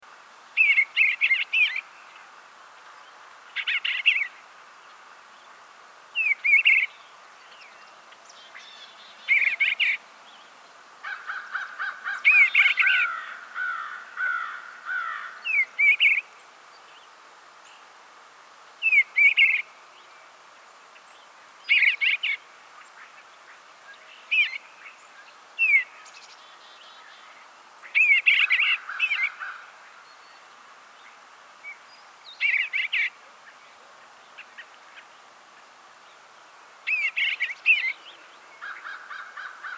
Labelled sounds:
Eastern Bluebird (Sialia sialis)
- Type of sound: song
- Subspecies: sialis
- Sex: male
- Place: Cobb Lake area, Norvell Township, Jackson County, Michigan, United States
- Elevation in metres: 300
- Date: 2017-02-20 09:55